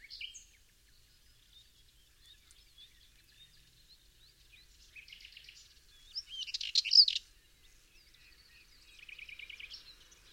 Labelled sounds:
Sardinian Warbler (Curruca melanocephala)
- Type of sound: song